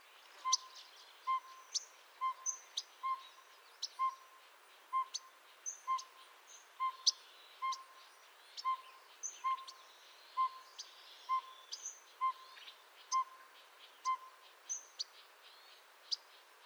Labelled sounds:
Northern Pygmy Owl (Glaucidium californicum)
- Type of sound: song